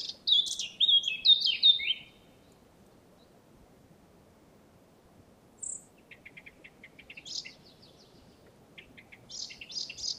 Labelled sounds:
Eurasian Blackcap (Sylvia atricapilla)
- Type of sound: song